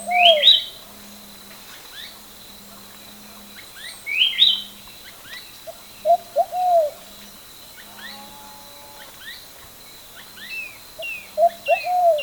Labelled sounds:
Plumbeous Pigeon (Patagioenas plumbea)
- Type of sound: song